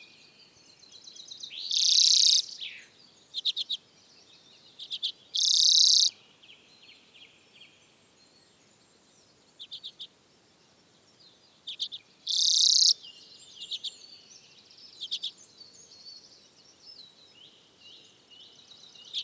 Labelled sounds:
Lesser Redpoll (Acanthis cabaret)
- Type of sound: song